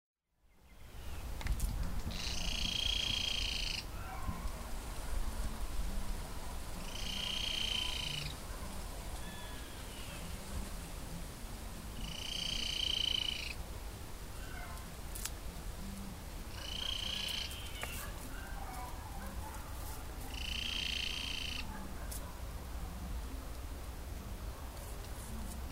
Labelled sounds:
Des Murs's Wiretail (Sylviorthorhynchus desmurii)
- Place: Valdivia, Valdivia, Los Ríos, Chile
- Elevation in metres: 0
- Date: 2020-09-14 11:30